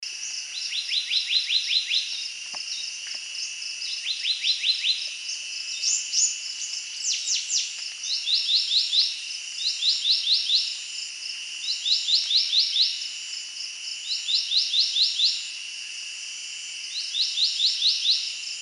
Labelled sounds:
Black-naped Monarch (Hypothymis azurea)
- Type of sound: song
- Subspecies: consobrina
- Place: Teupah Selatan, Kabupaten Simeulue, Aceh, Indonesia
- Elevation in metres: 60
- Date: 2019-09-03 06:20